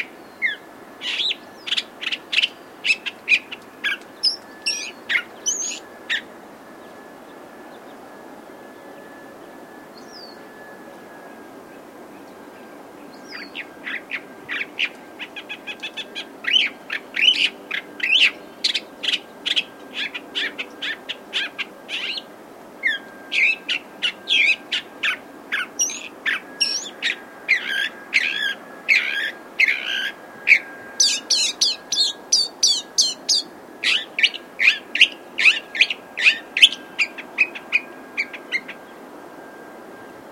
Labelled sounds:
California Thrasher (Toxostoma redivivum)
- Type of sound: song